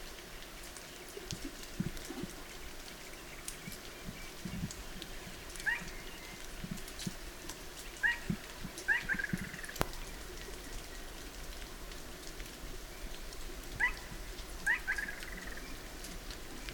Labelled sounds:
Little Crake (Zapornia parva)
- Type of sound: song